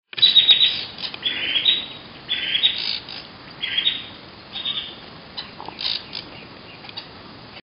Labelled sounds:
Subdesert Mesite (Monias benschi)
- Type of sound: song
- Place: PK32_Ranobe, Madagascar
- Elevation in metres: 50
- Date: 2010-03-03 09:28